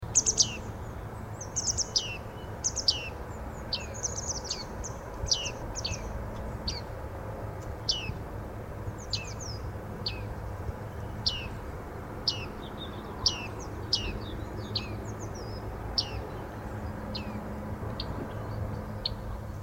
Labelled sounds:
Bearded Reedling (Panurus biarmicus)
- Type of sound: call
- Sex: male
- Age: adult
- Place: Enschede, Enschede, Overijssel, Netherlands
- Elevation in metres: 20
- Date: 2020-10-23 08:00